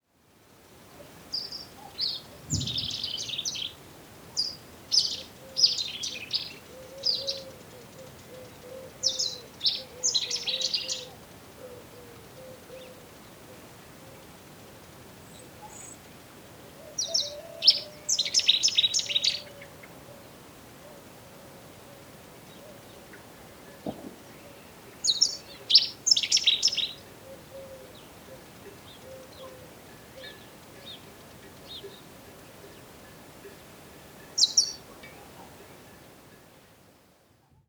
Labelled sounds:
Cetti's Warbler (Cettia cetti)
- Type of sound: song
- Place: Junqueira--Sapal da Moita, Castro Marim, Faro, Portugal
- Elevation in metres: 0
- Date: 2022-09-11 08:11